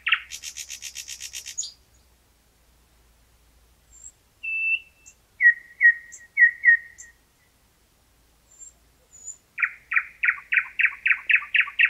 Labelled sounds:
Thrush Nightingale (Luscinia luscinia)
- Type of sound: song